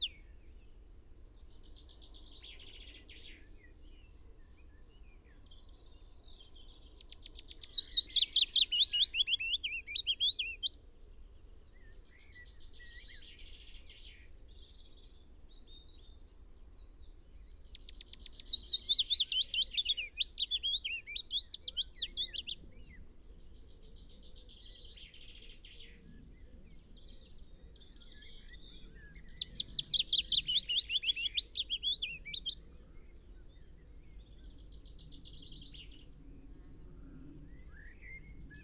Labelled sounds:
Willow Warbler (Phylloscopus trochilus)
- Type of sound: song